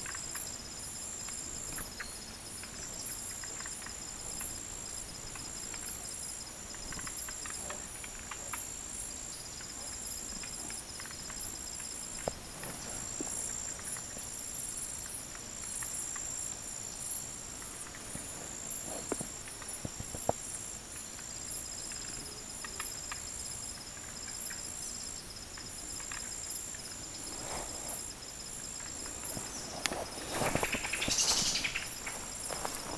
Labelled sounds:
Common Blackbird (Turdus merula)
- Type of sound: alarm call